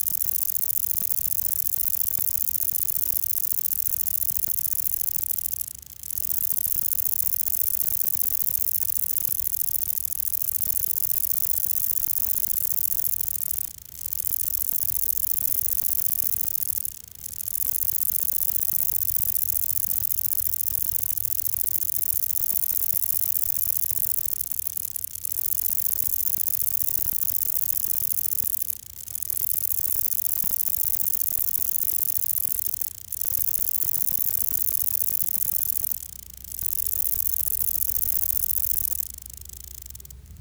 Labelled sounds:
Long-winged Conehead (Conocephalus fuscus)